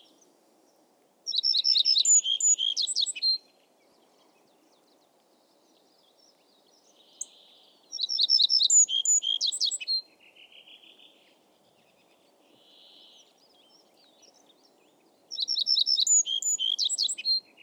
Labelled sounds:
Little Bunting (Emberiza pusilla)
- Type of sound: song